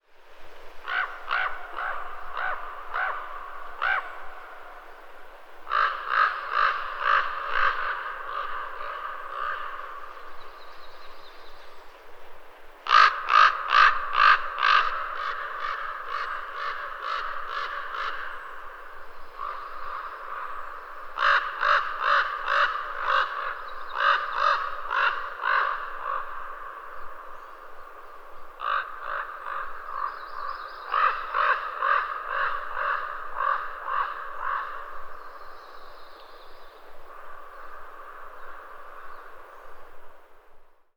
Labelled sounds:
Northern Raven (Corvus corax)
- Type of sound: flight call
- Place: Canyon, Kananaskis Lakes, Alberta, Canada
- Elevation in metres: 1680
- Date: 2008-06-15 07:21